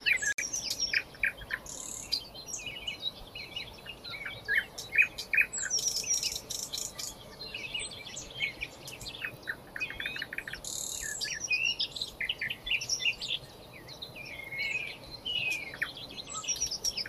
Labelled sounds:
Thrush Nightingale (Luscinia luscinia)
- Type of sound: song
- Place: Dahme-Spreewald (near Heidesee), Brandenburg, Germany
- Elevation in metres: 40
- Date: 2015-05-05 05:25